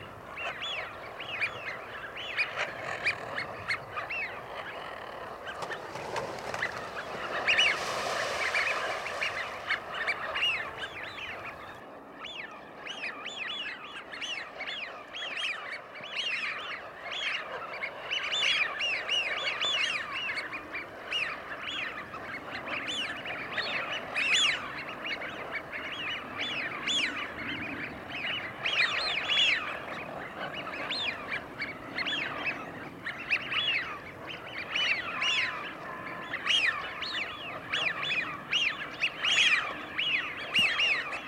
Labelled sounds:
Eurasian Wigeon (Mareca penelope)
- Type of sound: call